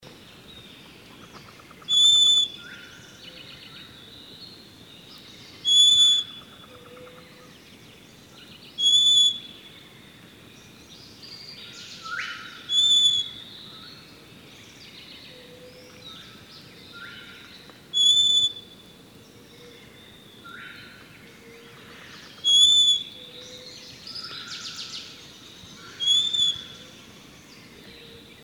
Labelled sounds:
Plumbeous-backed Thrush (Turdus reevei)
- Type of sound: call
- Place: Loja: Tambo Negro 10 km E Macará, Ecuador
- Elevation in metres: 650
- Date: 1991-02-04